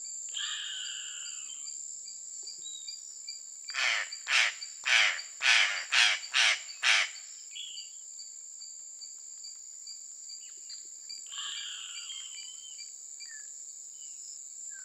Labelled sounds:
Purplish Jay (Cyanocorax cyanomelas)
- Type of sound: call